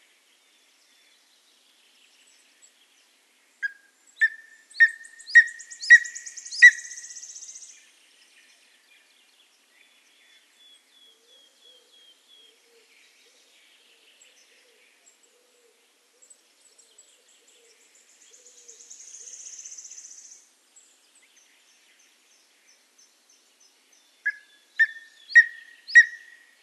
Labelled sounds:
Greater Spotted Eagle (Clanga clanga)
- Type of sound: call